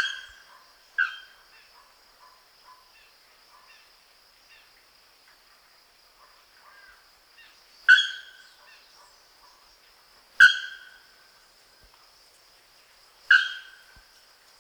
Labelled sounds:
Bare-throated Bellbird (Procnias nudicollis)
- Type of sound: song